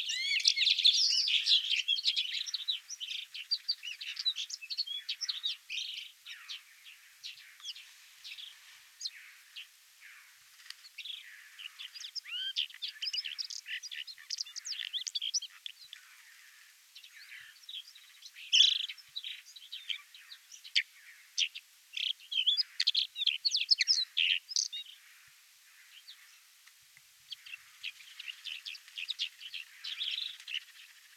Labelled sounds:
Alpine Accentor (Prunella collaris)